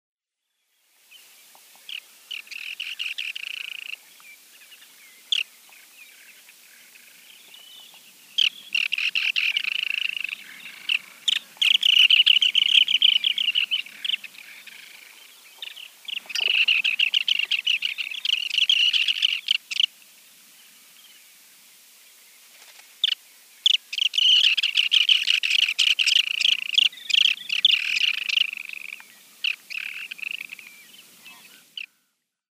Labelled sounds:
Lesser Sand Plover (Charadrius mongolus)
- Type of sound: Call
- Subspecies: pamirensis
- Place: Barr al Hikman, Oman
- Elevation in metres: 0
- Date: 2012-11-17 16:00